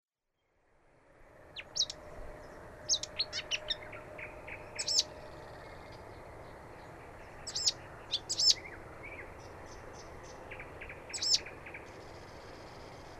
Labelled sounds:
Marsh Warbler (Acrocephalus palustris)
- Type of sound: song
- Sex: male
- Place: Turzyn, Mazowieckie Voivodeship, Poland
- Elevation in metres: 80
- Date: 2017-05-19 23:30
- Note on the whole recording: habitat: shrubs in river valley